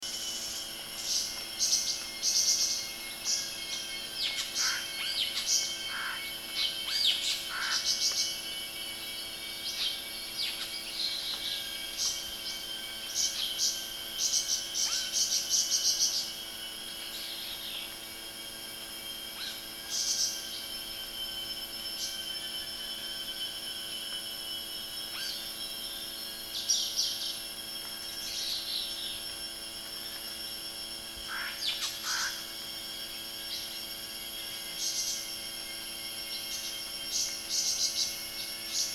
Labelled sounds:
Brown Fulvetta (Alcippe brunneicauda)
- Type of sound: call
- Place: Rainforest Discovery Center, Sepilok, Sabah, Borneo, Malaysia
- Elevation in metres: 45
- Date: 2009-10-14 09:45